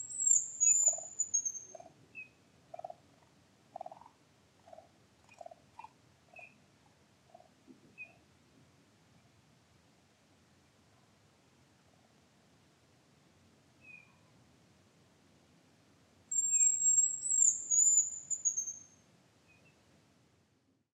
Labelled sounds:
Hazel Grouse (Tetrastes bonasia)
- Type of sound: song